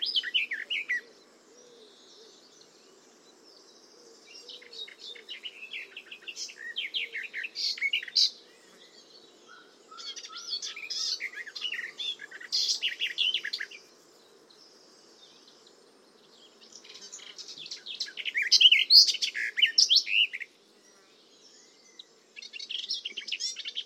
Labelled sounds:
Garden Warbler (Sylvia borin)